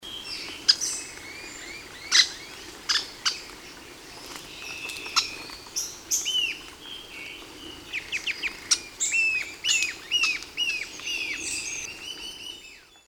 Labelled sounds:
Oustalet's Tyrannulet (Phylloscartes oustaleti)
- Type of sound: call, song
- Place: Brazil Boa Nova, BA - wet forest, Brazil
- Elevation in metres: 825
- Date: 2002-07-24 07:20